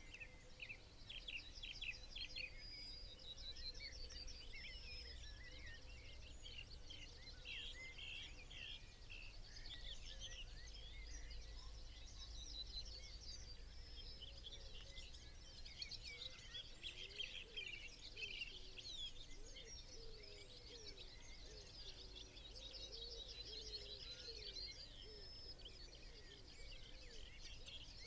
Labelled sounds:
Yellowhammer (Emberiza citrinella)